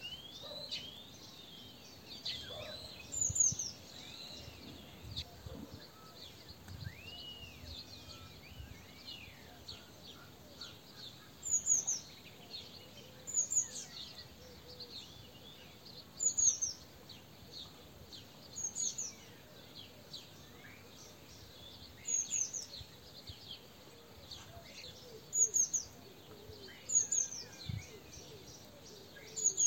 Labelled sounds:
Eurasian Blue Tit (Cyanistes caeruleus)